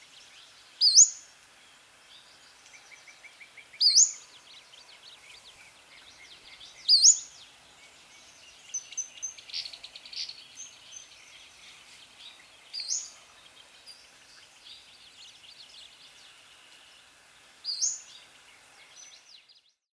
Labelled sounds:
Pacific-slope Flycatcher (Empidonax difficilis)